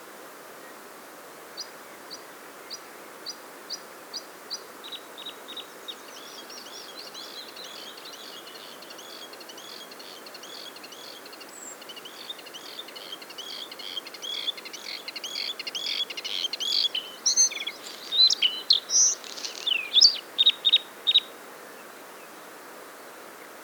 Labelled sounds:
Bluethroat (Luscinia svecica)
- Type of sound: song
- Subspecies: svecica
- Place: Straumsbukta SNI, Norway
- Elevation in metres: 10
- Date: 2022-05-30 10:00